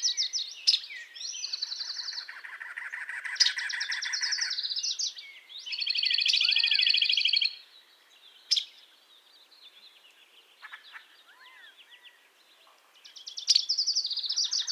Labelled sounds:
Canyon Towhee (Melozone fusca)
- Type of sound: song